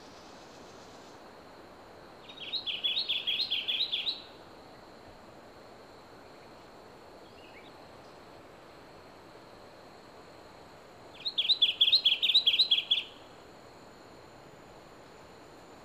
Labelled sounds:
Kentucky Warbler (Geothlypis formosa)
- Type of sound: song
- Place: Ashland, Clay County, Alabama, United States
- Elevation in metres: 240
- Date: 2018-04-18 17:30